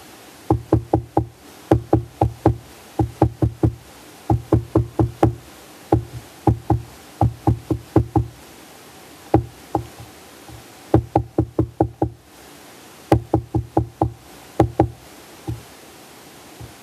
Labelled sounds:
Black Woodpecker (Dryocopus martius)
- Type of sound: drumming